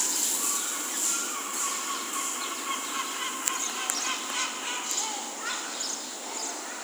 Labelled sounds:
Yellow-legged Gull (Larus michahellis)
- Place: İstanbul, Fatih, İstanbul, Turkey
- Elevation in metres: 30
- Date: 2023-05-09 06:30